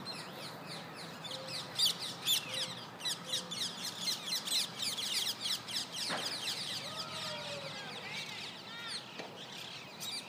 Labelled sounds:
Rose-ringed Parakeet (Psittacula krameri)
- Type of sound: call
- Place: Bakersfield, Kern County, California, United States
- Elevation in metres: 120
- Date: 2012-02-18 17:17